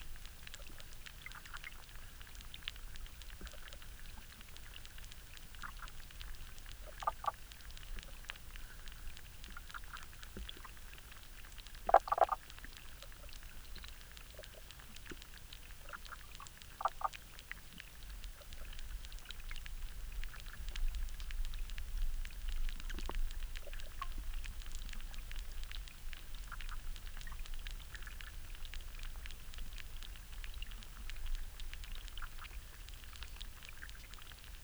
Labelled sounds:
Common Spadefoot (Pelobates fuscus)
- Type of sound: advertisement call